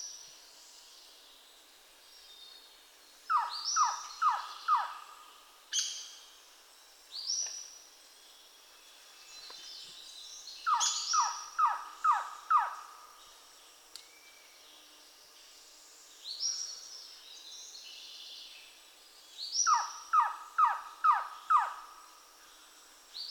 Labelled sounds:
Mountain Trogon (Trogon mexicanus)
- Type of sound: song